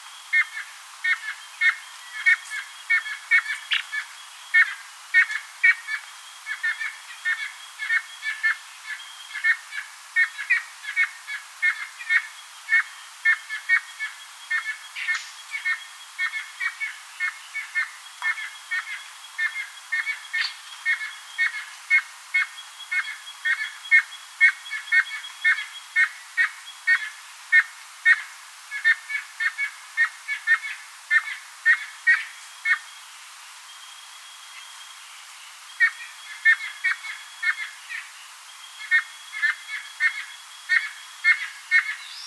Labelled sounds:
Tanzanian Illadopsis (Illadopsis distans)
- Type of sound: call
- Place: Dibililo camp, Mafwemiro forest, Mpwapwa, Dodoma Region, Tanzania
- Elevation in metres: 1972
- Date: 2019-06-12 07:21